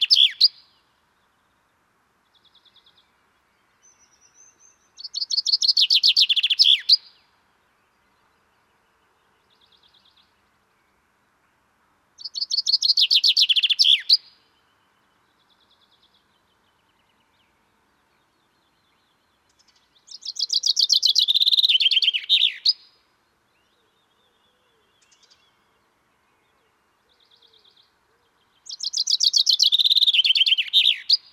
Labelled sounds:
Common Chaffinch (Fringilla coelebs)
- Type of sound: song